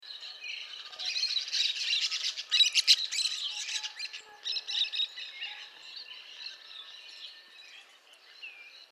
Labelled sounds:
Yellow-chevroned Parakeet (Brotogeris chiriri)
- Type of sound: call
- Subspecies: behni
- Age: adult
- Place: Reserva Paraba Frente Roja (Armonia), Departamento de Cochabamba, Bolivia
- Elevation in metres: 1500
- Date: 2021-11-20 14:48
- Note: calls from five taking off